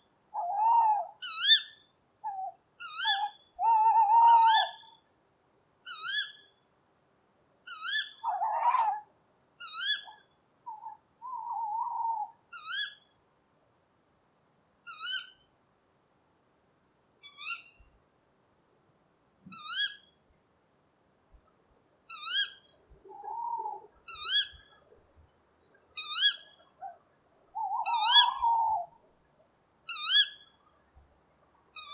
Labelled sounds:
Tawny Owl (Strix aluco)